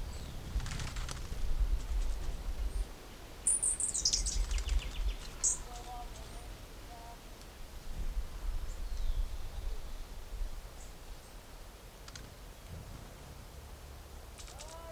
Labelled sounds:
Sparkling Violetear (Colibri coruscans)